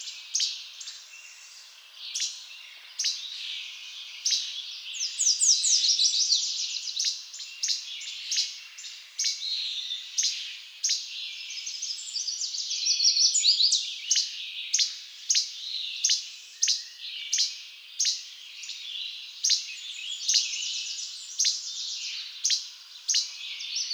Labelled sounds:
Least Flycatcher (Empidonax minimus)